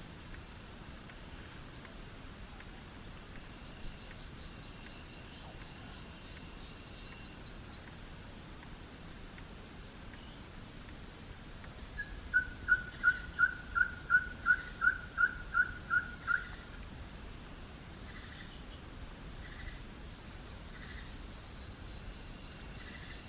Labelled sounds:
Ferruginous Pygmy Owl (Glaucidium brasilianum)